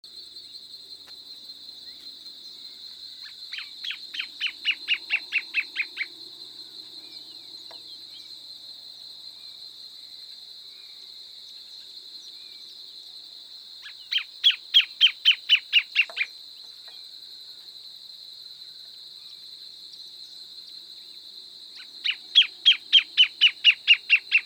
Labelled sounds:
Greater Thornbird (Phacellodomus ruber)
- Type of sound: song
- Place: Santo Tome, Corrientes, Argentina
- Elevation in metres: 80
- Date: 2002-11-22 06:21
- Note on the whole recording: open marshy grassland